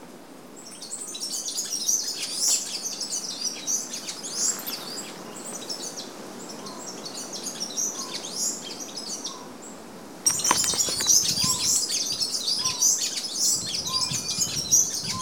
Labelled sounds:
Yellow-green Brushfinch (Atlapetes luteoviridis)
- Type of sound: song
- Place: Cerro Colorado, Comarca Ngobe-Bugle (formerly Chiriqui province), Panama
- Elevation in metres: 1600
- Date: 2019-07-11 07:30
- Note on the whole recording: Two birds, a presumed pair